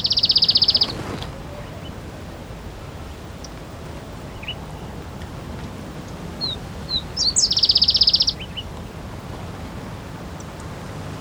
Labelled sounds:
Palestine Sunbird (Cinnyris osea)